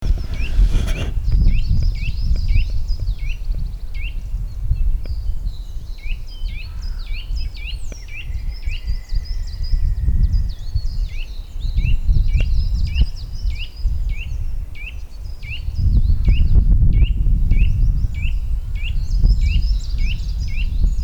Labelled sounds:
Eurasian Nuthatch (Sitta europaea)
- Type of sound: call
- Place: Thetford Forest Park (near Santon Downham), Suffolk, England, United Kingdom
- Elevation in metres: 40
- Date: 2015-04-04 09:00